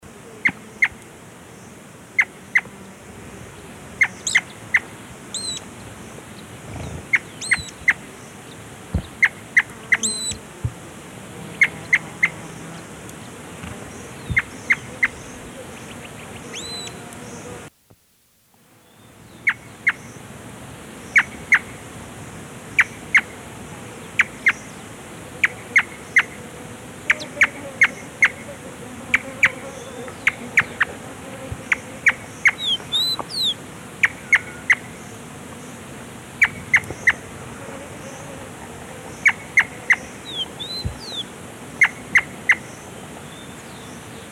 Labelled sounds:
Olive-crowned Crescentchest (Melanopareia maximiliani)
- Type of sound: song
- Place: Chuquisaca: Portillo, Bolivia
- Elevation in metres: 2600
- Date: 1995-04-05
- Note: Semihumid farmland. Ref.: NK CXIA 274-281, -297